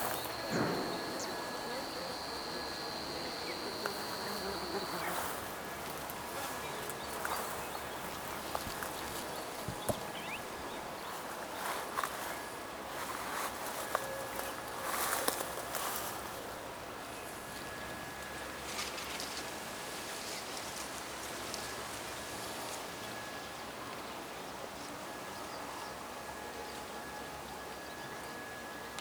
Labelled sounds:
Striped Marsh-cricket (Pteronemobius lineolatus)
- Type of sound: calling song
- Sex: male
- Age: adult
- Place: (Extremadura - Cáceres); 2 km W of Miajadas, 2016-07-01 loc 1, Spain
- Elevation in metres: 285
- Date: 2016-07-01 13:10